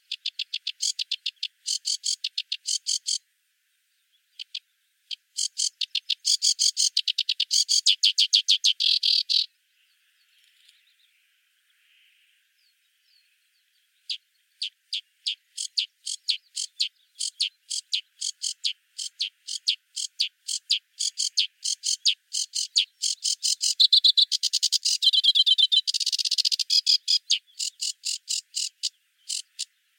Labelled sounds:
Sedge Warbler (Acrocephalus schoenobaenus)
- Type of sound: song